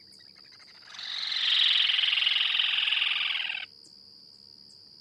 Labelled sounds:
White-throated Crake (Laterallus albigularis)
- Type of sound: song
- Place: El Oro: upper Buenaventura reserve, Ecuador
- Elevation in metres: 900
- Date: 2015-07-11 07:30